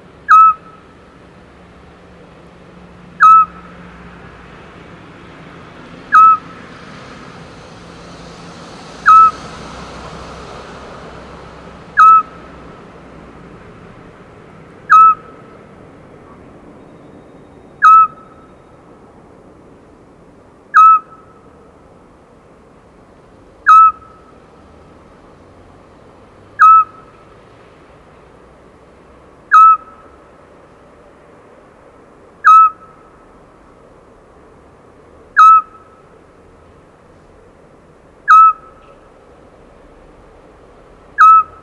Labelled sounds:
Eurasian Scops Owl (Otus scops)
- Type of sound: song